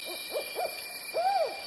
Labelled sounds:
Black-and-white Owl (Strix nigrolineata)
- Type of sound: song
- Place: Reserva El Jaguar, Jinotega, Nicaragua
- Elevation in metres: 1300
- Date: 2016-12-17 21:00